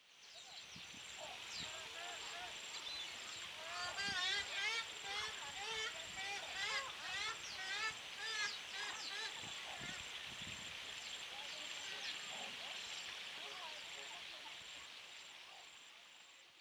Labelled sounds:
African Swamphen (Porphyrio madagascariensis)
- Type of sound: call
- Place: Les Trois Marigots, Saint-Louis, Senegal
- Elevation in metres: 10
- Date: 2014-05-11 07:45
- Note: Often lumped with Purple Swamphen P. porphyrio